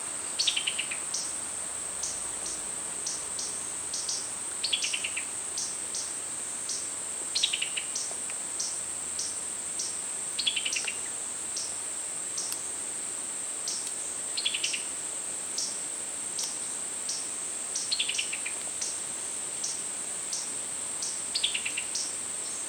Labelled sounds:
Summer Tanager (Piranga rubra)
- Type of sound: call
- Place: Hobbs State Park, Benton County, Arkansas, United States
- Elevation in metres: 400
- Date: 2018-08-03 18:15